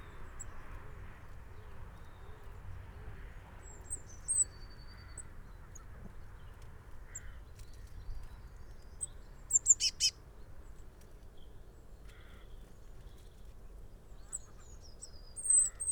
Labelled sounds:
Eurasian Blue Tit (Cyanistes caeruleus)